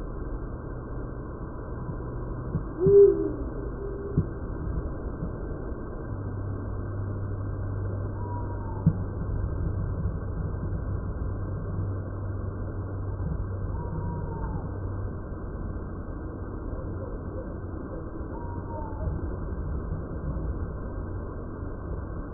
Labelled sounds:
Eurasian Eagle-Owl (Bubo bubo)
- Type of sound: call